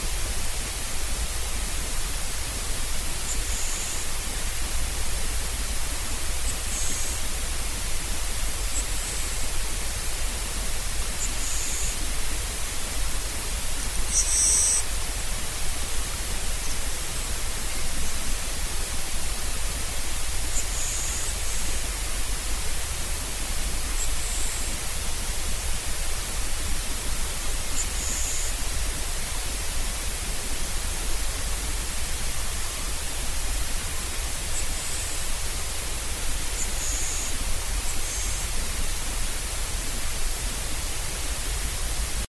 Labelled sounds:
LeConte's Sparrow (Ammospiza leconteii)
- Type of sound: song